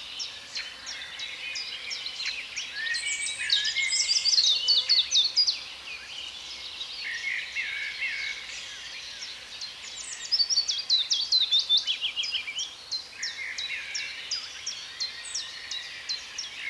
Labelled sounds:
Willow Warbler (Phylloscopus trochilus)